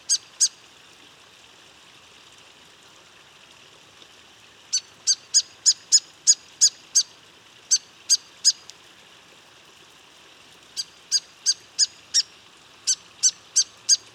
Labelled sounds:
Grey Fantail (Rhipidura albiscapa)
- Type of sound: call